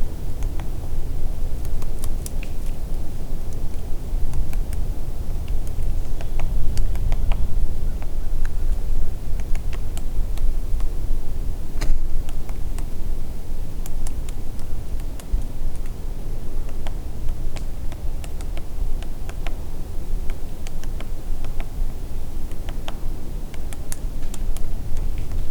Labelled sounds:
Hairy Woodpecker (Leuconotopicus villosus)
- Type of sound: call